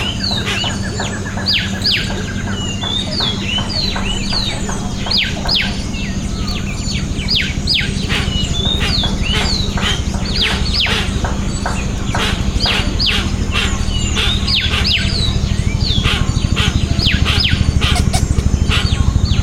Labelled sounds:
Hoatzin (Opisthocomus hoazin)